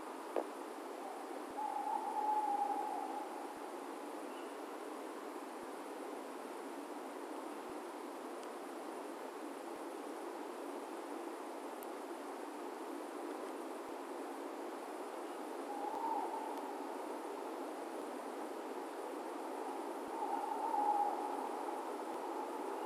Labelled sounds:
Tawny Owl (Strix aluco)